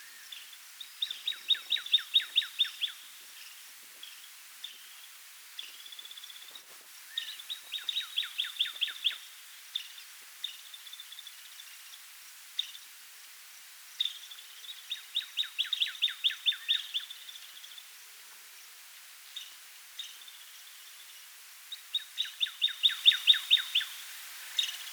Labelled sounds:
Pyrrhuloxia (Cardinalis sinuatus)
- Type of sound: song